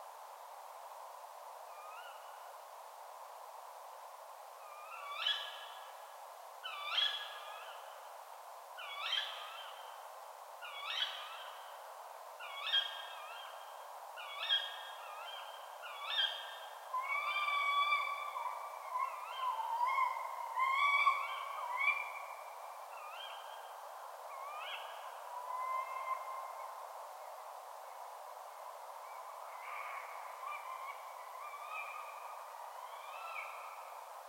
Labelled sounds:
Tawny Owl (Strix aluco)
- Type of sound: call